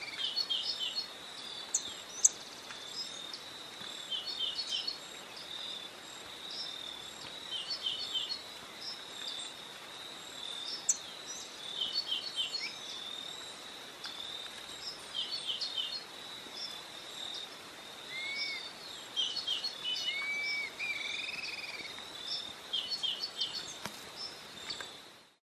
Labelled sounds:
Dusky-capped Flycatcher (Myiarchus tuberculifer)
- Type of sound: song